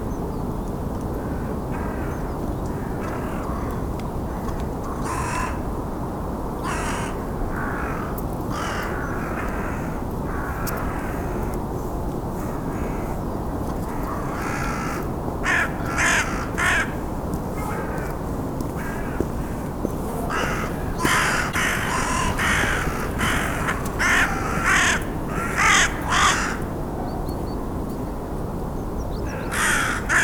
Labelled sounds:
Hooded Crow (Corvus cornix)